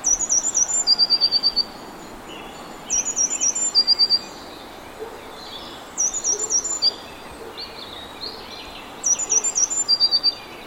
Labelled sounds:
Eurasian Blue Tit (Cyanistes caeruleus)
- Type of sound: song